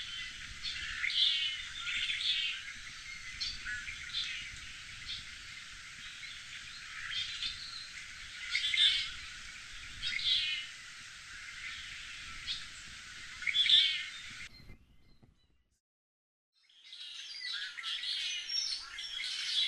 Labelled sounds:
Red-winged Blackbird (Agelaius phoeniceus)
- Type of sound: call